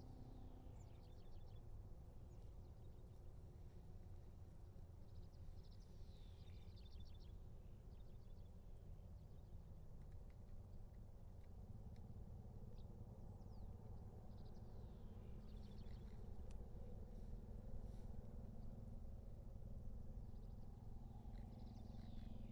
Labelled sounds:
Puna Pipit (Anthus brevirostris)
- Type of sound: song